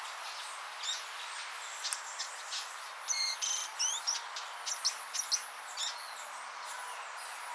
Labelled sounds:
White-throated Hummingbird (Leucochloris albicollis)
- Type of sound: song
- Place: Museu de Biologia Professor Mello Leitão, Santa Teresa, Espírito Santo, Brazil
- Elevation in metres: 650
- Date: 2015-10-11 10:43